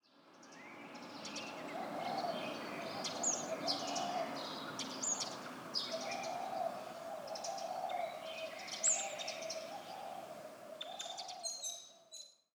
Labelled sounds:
Olive-backed Pipit (Anthus hodgsoni)
- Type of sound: call, flight call
- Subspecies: hodgsoni
- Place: Tianlin Community, Shanghai, China
- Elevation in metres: 10
- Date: 2022-11-16 06:27